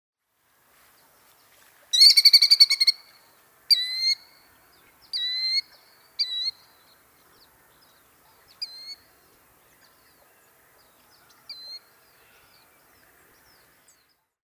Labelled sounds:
Killdeer (Charadrius vociferus)
- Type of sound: flight call
- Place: Tijuana River Valley, Sunset Park, San Diego, California, United States
- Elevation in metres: 10
- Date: 2018-11-12 06:25